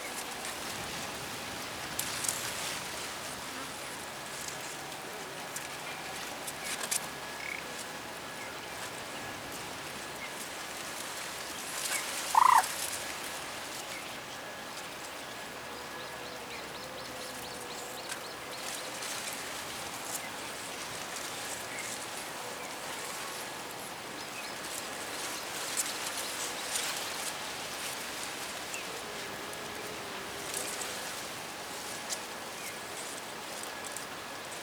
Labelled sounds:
African mole cricket (Gryllotalpa africana)
- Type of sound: calling song